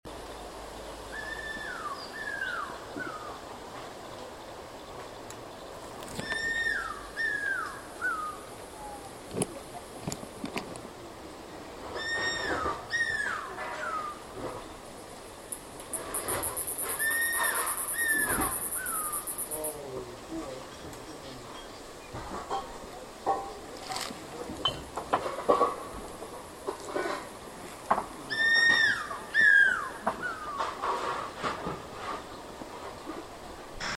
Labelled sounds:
Cuckoo Roller (Leptosomus discolor)
- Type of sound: flight call
- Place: Chez Aroll, Masoala NP, Madagascar
- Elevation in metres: 200
- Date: 2013-11-09 17:30